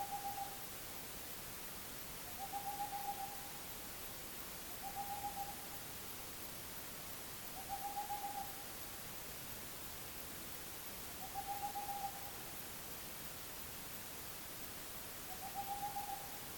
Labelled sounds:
Boreal Owl (Aegolius funereus)